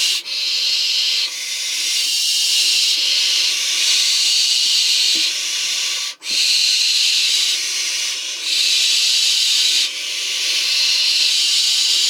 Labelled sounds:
Western Barn Owl (Tyto alba)
- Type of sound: begging call